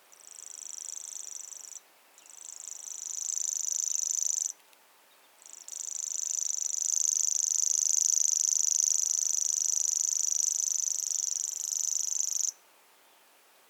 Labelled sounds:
Common Grasshopper Warbler (Locustella naevia)
- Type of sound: song